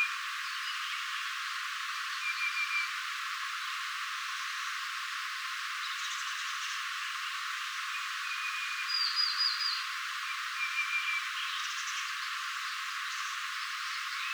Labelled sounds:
Rufous-capped Babbler (Cyanoderma ruficeps)
- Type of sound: song